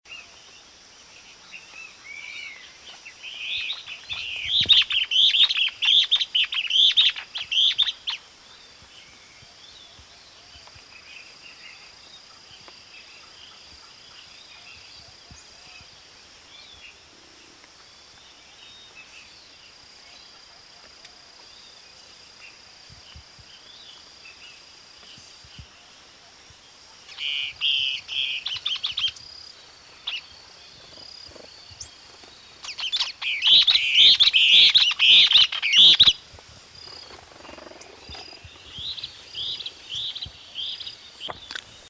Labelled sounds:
Yellow-bellied Elaenia (Elaenia flavogaster)
- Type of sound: call, duet
- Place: Cockscomb Basin Jaguar Preserve, Dangriga Prov., Belize
- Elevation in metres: 70
- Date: 1994-03-15
- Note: Natural daytime duet